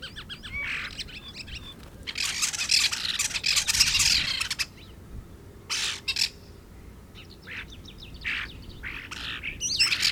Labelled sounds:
Common Starling (Sturnus vulgaris)